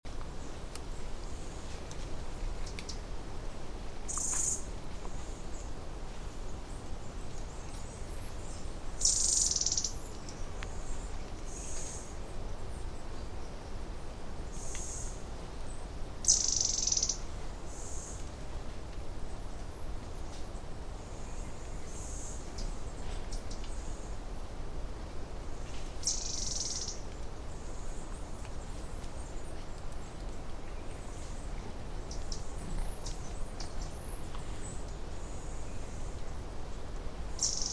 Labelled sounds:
Cinnamon Flycatcher (Pyrrhomyias cinnamomeus)
- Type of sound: call
- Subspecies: pyrrhopterus
- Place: El Silencio-El Rancho, Cañón del Combeima, Ibagué, Tolima, Colombia
- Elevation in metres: 3000
- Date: 2017-02-20 13:00
- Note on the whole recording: Calls from an apparently lone individual